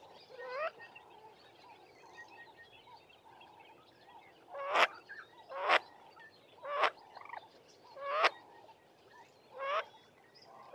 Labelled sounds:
Red-billed Teal (Anas erythrorhyncha)
- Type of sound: call